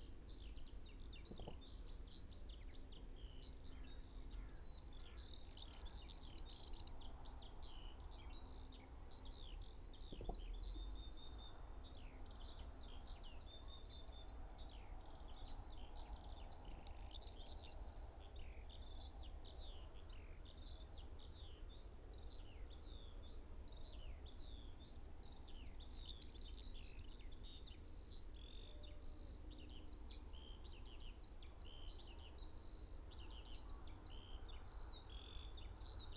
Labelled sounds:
Corn Bunting (Emberiza calandra)
- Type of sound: song